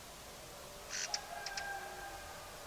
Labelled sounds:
Ring Ouzel (Turdus torquatus)
- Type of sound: flight call, nocturnal flight call
- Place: Arrondissement de Poitiers (near Liniers), Vienne, Nouvelle-Aquitaine, France
- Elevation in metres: 130
- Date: 2022-09-25 07:00